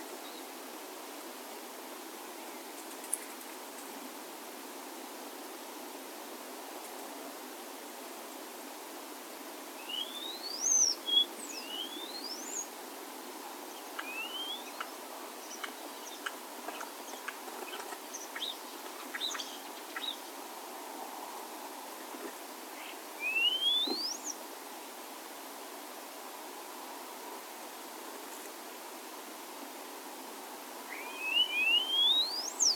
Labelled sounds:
Common Starling (Sturnus vulgaris)